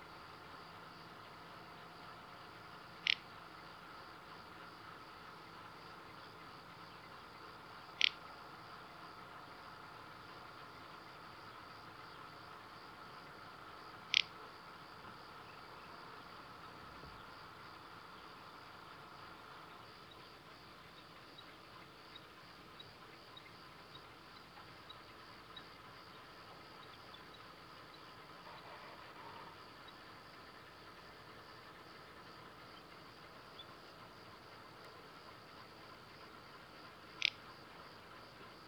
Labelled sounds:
Little Bustard (Tetrax tetrax)
- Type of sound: song